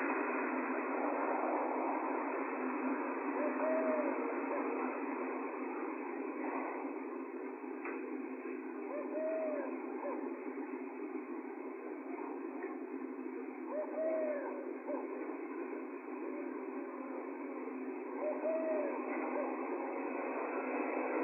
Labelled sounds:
Eurasian Collared Dove (Streptopelia decaocto)